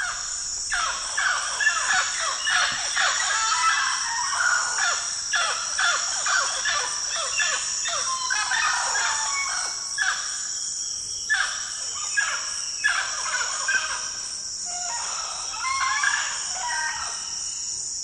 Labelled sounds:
Southern Mealy Amazon (Amazona farinosa)